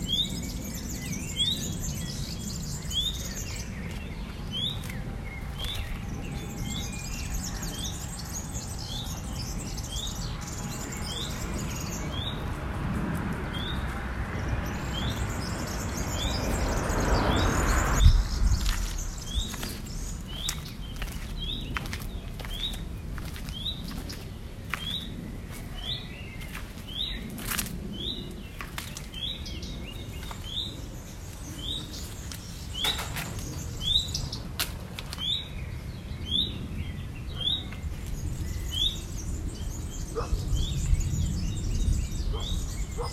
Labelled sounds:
Common Redstart (Phoenicurus phoenicurus)
- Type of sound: call